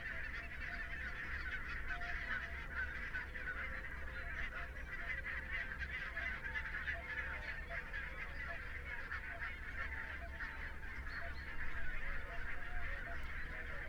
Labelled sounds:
Barnacle Goose (Branta leucopsis)